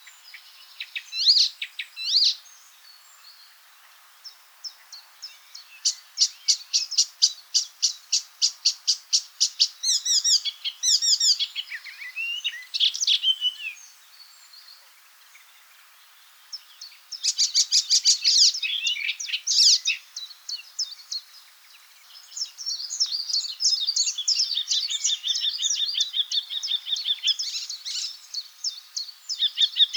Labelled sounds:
Icterine Warbler (Hippolais icterina)